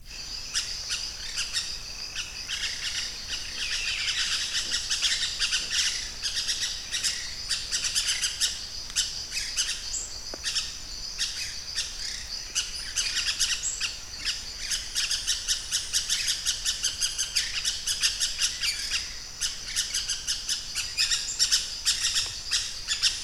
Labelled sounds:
Pearly Parakeet (Pyrrhura lepida)
- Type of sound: call
- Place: Carajás, Salobo area, Pará, Brazil
- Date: 2005-01-15 10:00
- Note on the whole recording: ID certainty 100%. (Archiv. tape 354 side B track 28 seq. A)